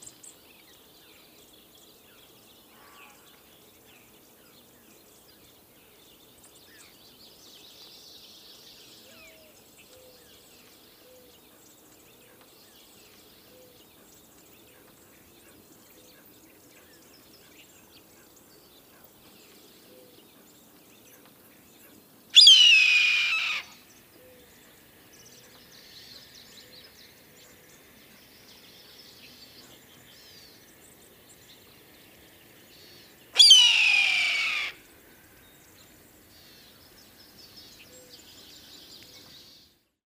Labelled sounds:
Red-tailed Hawk (Buteo jamaicensis)
- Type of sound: call